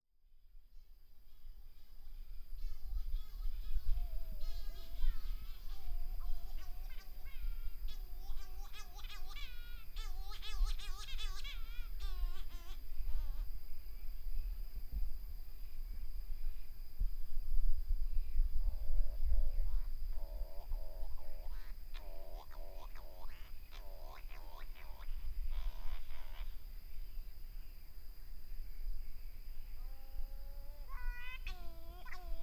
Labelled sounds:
Cory's Shearwater (Calonectris borealis)
- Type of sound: flight call
- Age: adult
- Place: Pico da Vigia, Santa Barbara, Portugal
- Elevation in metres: 110
- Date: 2022-07-25 23:00
- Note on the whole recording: Calls from birds over fields just inland from breeding cliffs by sea